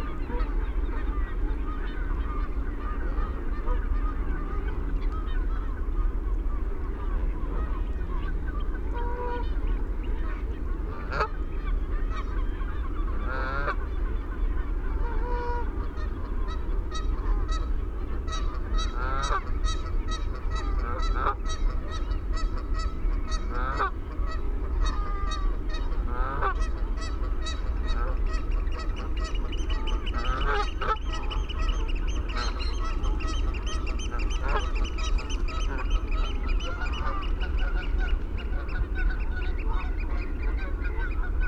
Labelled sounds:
Canada Goose (Branta canadensis)
- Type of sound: call